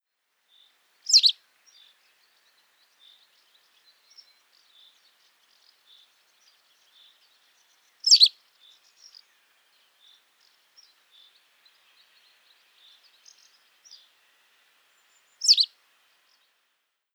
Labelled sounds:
White Wagtail (Motacilla alba)
- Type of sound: call
- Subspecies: alba
- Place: Palupõhja, Elva Parish, Tartu maakond, Estonia
- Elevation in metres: 40
- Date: 2021-06-13 10:00